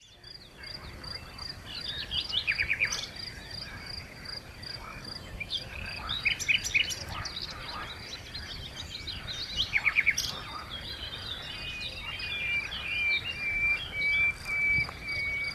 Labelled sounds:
Common Nightingale (Luscinia megarhynchos)
- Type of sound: song
- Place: Heidenheim (near Sontheim), Stuttgart, Baden-Wurttemberg, Germany
- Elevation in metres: 440
- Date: 2013-06-08 19:30
- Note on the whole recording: Bird singing out of a tree in a fen environment, a Exmoorpony is snorting in the background